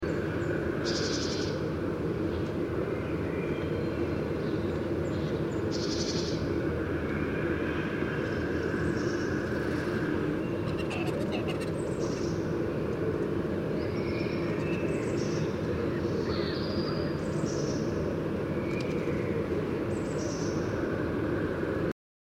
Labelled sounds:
Great Tit (Parus major)
- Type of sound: call
- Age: adult
- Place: Villeurbanne, Rhône, Auvergne-Rhône-Alpes, France
- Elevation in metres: 170
- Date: 2020-03-22 07:30